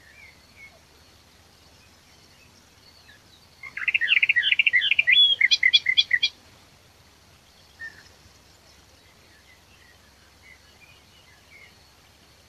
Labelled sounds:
Eastern Orphean Warbler (Curruca crassirostris)
- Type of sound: song